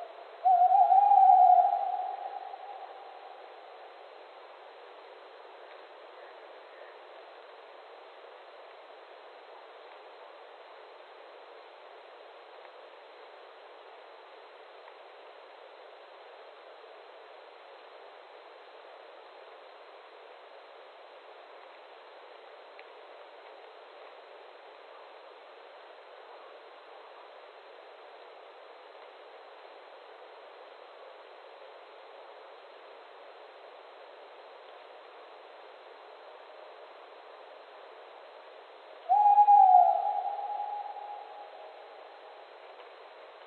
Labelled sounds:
Tawny Owl (Strix aluco)
- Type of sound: song